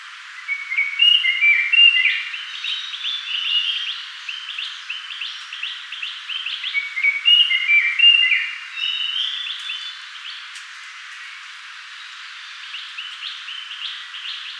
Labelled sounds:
Dapple-throat (Arcanator orostruthus)
- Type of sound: song
- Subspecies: sanjei
- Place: Vikongwa camp and general area, Ndundulu, Udzungwa Mts, Tanzania
- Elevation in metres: 1385
- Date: 2018-11-02 06:08